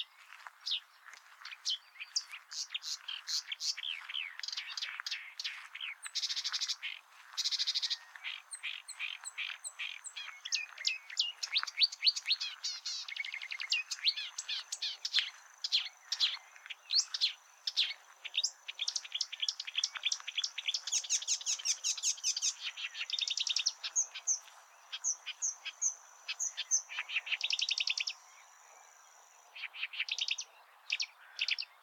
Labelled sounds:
Marsh Warbler (Acrocephalus palustris)
- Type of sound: song